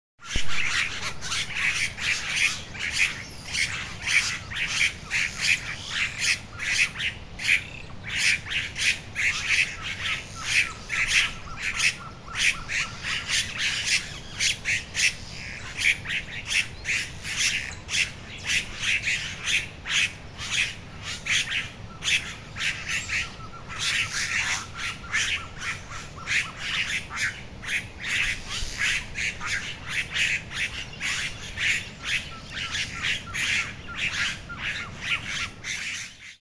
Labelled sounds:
Red-rumped Cacique (Cacicus haemorrhous)
- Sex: female, male
- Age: adult
- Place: Parque Nacional Ybycuí, Paraguarí, Paraguay
- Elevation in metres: 110
- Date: 2023-10-24 15:30